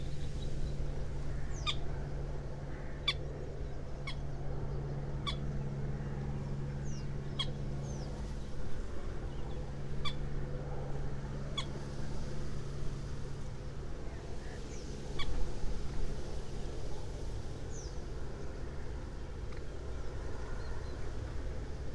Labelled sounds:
Common Moorhen (Gallinula chloropus)
- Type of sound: call
- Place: Cahore Marsh, Ireland
- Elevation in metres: 0
- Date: 2022-05-25 22:00